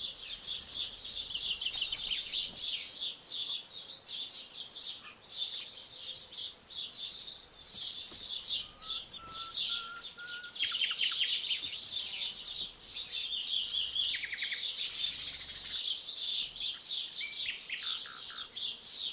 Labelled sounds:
House Sparrow (Passer domesticus)